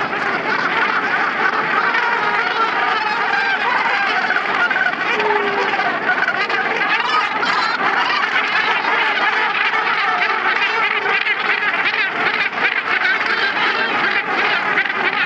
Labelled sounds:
Cape Gannet (Morus capensis)
- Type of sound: colony with thousands calling